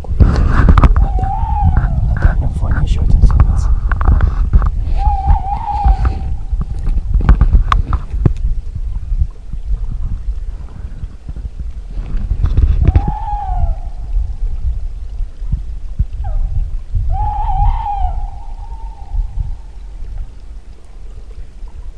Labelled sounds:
Tawny Owl (Strix aluco)